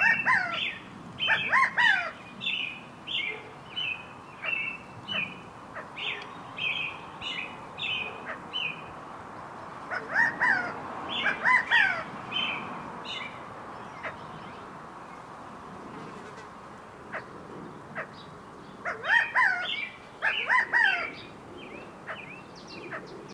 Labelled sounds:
California Quail (Callipepla californica)
- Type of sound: song